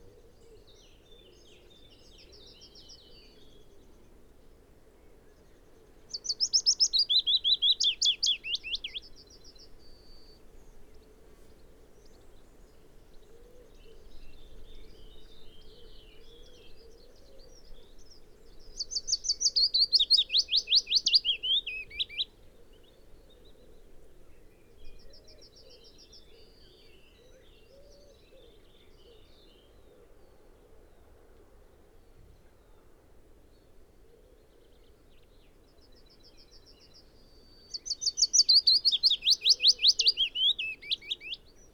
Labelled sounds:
Willow Warbler (Phylloscopus trochilus)
- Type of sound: song